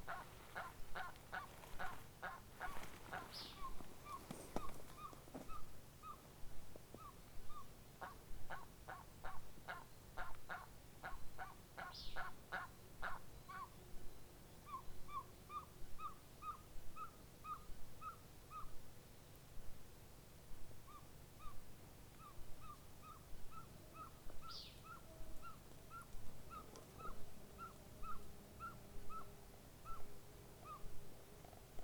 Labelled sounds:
Andean Guan (Penelope montagnii)